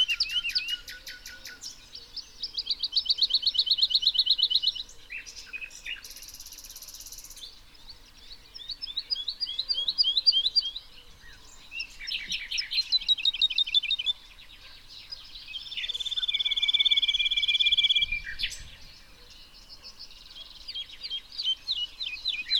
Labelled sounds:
Woodlark (Lullula arborea)
- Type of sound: song